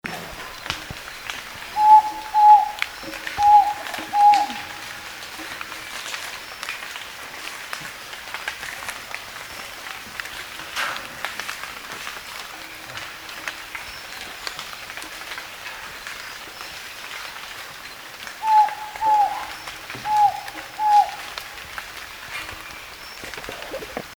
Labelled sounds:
Alta Floresta Antpitta (Hylopezus whittakeri)
- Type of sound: song
- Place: Cristalino Jungle Lodge, Alta Floresta, Mato Grosso, Brazil
- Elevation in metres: 260
- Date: 2018-08-06 06:00
- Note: About 40ft away in understory of terra firme. Same individual as XC429797. Two seconds were cut from the middle of the recording to remove an unpleasant metal clanging sound from the nearby canopy tower